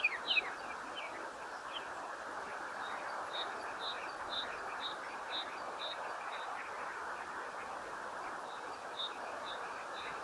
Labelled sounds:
Semicollared Flycatcher (Ficedula semitorquata)